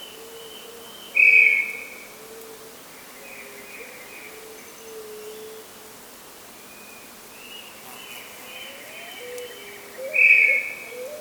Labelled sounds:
Brown Tinamou (Crypturellus obsoletus)
- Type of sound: call